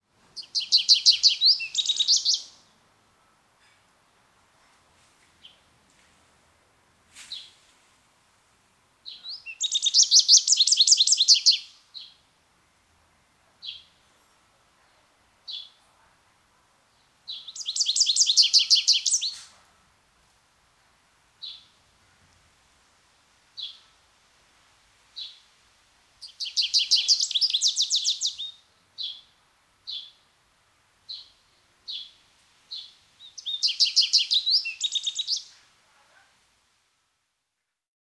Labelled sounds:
American Goldfinch (Spinus tristis)
- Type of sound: song, subsong
- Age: adult
- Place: Toronto, Toronto Division, Ontario, Canada
- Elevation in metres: 120
- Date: 2018-07-18 07:00
- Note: Neumann KMR82i. Tree in backyard